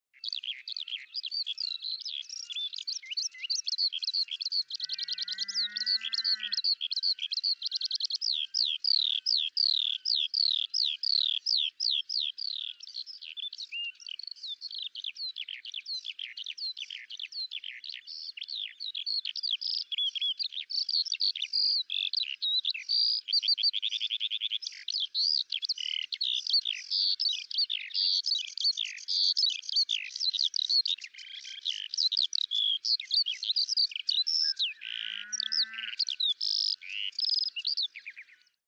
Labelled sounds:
Eurasian Skylark (Alauda arvensis)
- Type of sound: song
- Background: (Achtergrond: Grutto)
- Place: Uitkerkse polders, West-Vlaanderen, Belgium
- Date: 2007-05-20 07:05